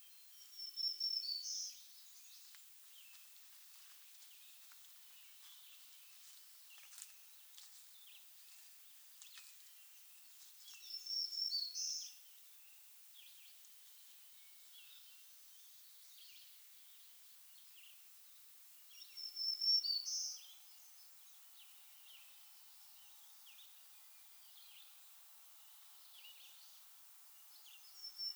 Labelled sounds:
Black-throated Green Warbler (Setophaga virens)
- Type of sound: song
- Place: Beaver Pond Trail (near Sproule Township), Nipissing District, Ontario, Canada
- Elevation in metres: 460
- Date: 2023-05-28 07:30